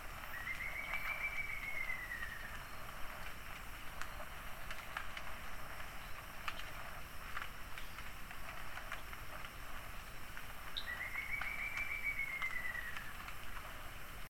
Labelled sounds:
Spot-breasted Antvireo (Dysithamnus stictothorax)
- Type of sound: song